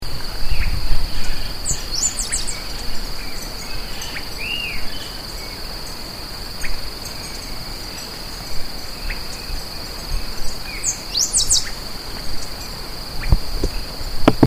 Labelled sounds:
Fulvous-headed Brushfinch (Atlapetes fulviceps)
- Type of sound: song
- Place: A 2 km al W de El Monolito, límite del PN Calilegua, Jujuy, Argentina
- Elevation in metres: 1800
- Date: 2013-01-29 11:30